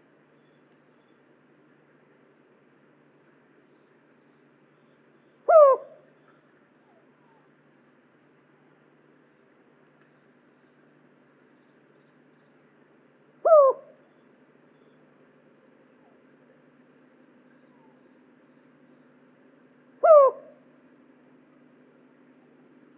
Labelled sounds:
Collared Scops Owl (Otus lettia)
- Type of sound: song